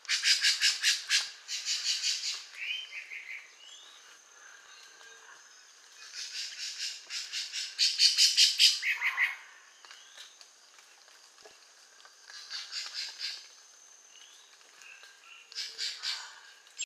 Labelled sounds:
Pale-breasted Thrush (Turdus leucomelas)